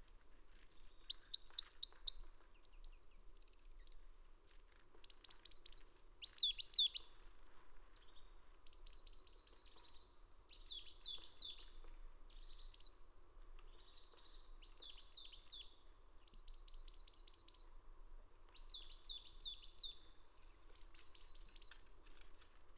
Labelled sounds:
Coal Tit (Periparus ater)
- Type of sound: song